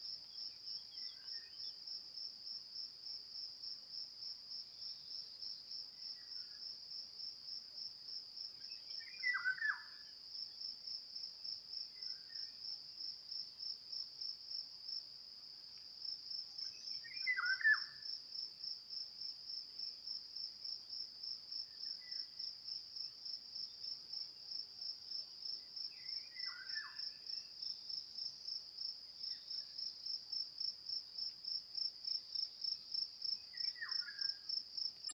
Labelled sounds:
Eurasian Golden Oriole (Oriolus oriolus)
- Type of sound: song